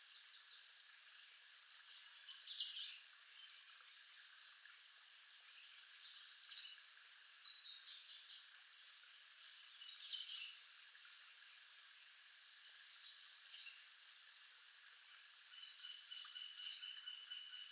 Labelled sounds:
American Yellow Warbler (Setophaga aestiva)
- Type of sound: song